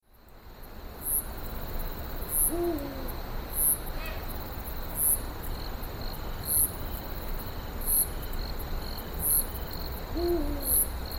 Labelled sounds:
Eurasian Eagle-Owl (Bubo bubo)
- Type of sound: call, song
- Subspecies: kiautschensis
- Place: West Daejeon, South Korea
- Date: 2011-10-23 18:21